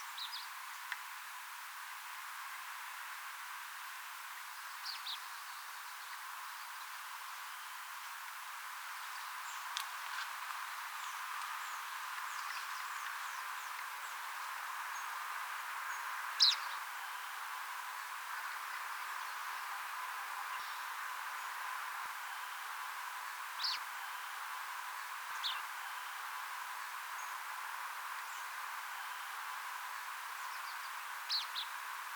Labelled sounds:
Richard's Pipit (Anthus richardi)
- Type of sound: call
- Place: Baikal Ringing Station, Tankhoy, Irkutsk, Russian Federation
- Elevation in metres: 440
- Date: 2018-06-09 08:16